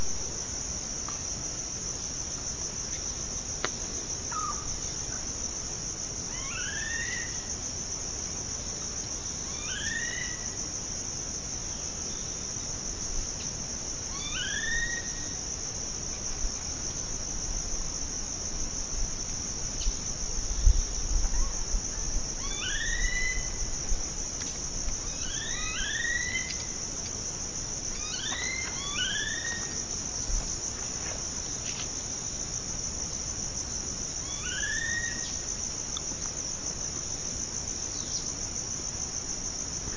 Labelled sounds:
Black-faced Cotinga (Conioptilon mcilhennyi)
- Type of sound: song
- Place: Senador Guiomard, Fazenda Experimental Catuaba - Universidade Federal do Acre, Brazil
- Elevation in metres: 200
- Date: 2012-05-01 13:00